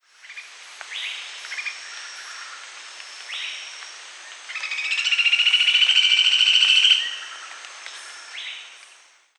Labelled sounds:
Buff-necked Woodpecker (Meiglyptes tukki)
- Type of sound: call, song
- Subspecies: tukki
- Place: Mersing (near Kahang), Johor, Malaysia
- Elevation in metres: 260
- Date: 2017-06-18 10:00